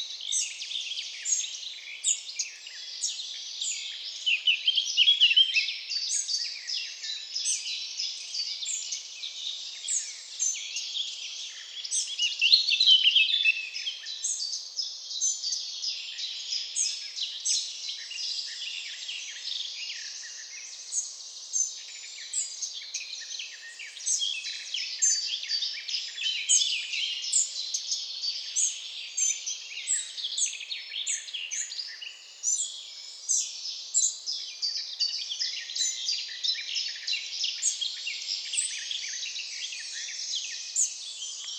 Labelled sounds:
Spotted Flycatcher (Muscicapa striata)
- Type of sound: song